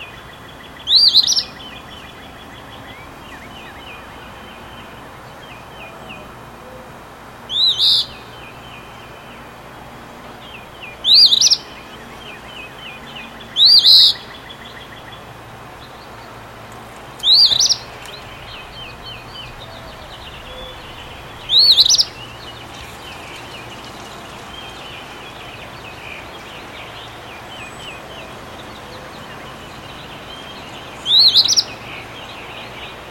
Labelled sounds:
Eastern Phoebe (Sayornis phoebe)
- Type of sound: song